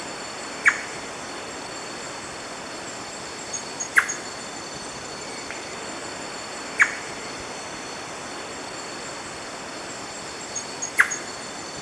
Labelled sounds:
Rough-crested Malkoha (Dasylophus superciliosus)
- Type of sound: call
- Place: Pagbilao, Quezon, Calabarzon, Philippines
- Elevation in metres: 170
- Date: 1985-04-13 08:15
- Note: One in lower tree inside tall primary forest